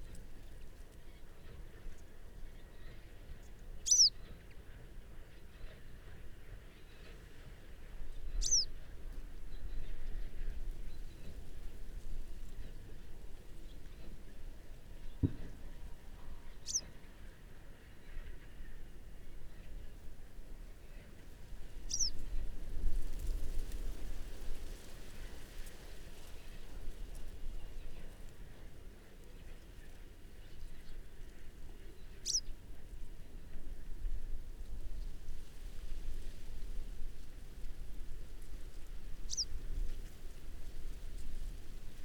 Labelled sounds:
Western Yellow Wagtail (Motacilla flava)